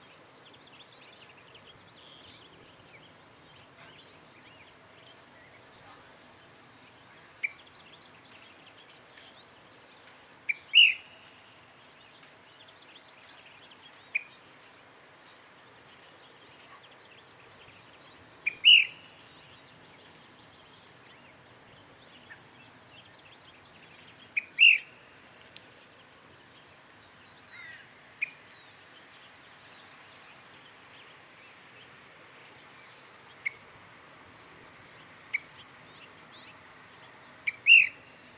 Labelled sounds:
Ash-throated Flycatcher (Myiarchus cinerascens)
- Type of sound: call